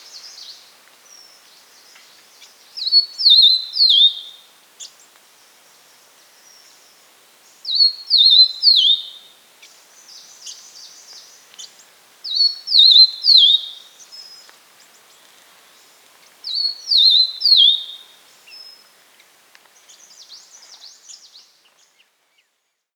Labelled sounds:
Bar-throated Minla (Actinodura strigula)
- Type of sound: song